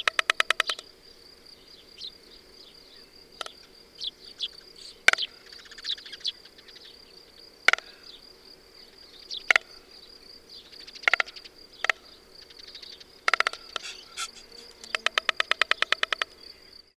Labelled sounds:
White Stork (Ciconia ciconia)
- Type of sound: alarm call